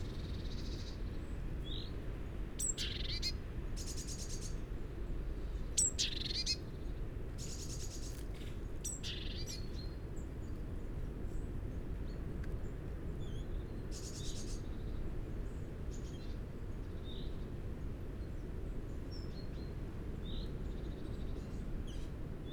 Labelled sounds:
Great Tit (Parus major)
- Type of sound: call
- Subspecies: newtoni
- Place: Ryedale District (near West Lutton), North Yorkshire, England, United Kingdom
- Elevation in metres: 100
- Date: 2020-02-18 08:29